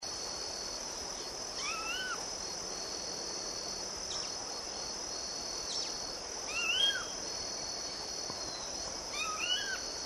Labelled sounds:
Ecuadorian Thrush (Turdus maculirostris)
- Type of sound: call
- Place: Parque Nacional Machalilla, Manabí, Ecuador
- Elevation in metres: 60
- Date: 2012-07-25 06:00